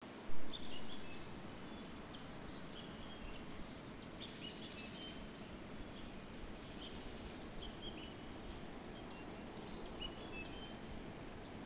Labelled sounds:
Grey-headed Parrotbill (Psittiparus gularis)
- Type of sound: call
- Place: Sanming, Fujian, China
- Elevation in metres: 380
- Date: 2023-04-28 15:17